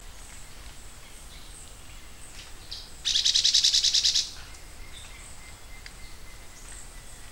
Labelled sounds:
Chestnut-bellied Euphonia (Euphonia pectoralis)
- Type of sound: call
- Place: Ubatuba - Folha Seca road, Sao Paulo, Brazil
- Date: 2004-07-23 09:00
- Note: ID certainty 100%. (Archiv. tape 323 side A track 18 seq. B)